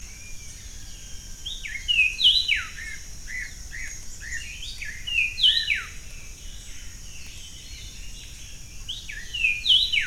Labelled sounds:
Sumichrast's Wren (Hylorchilus sumichrasti)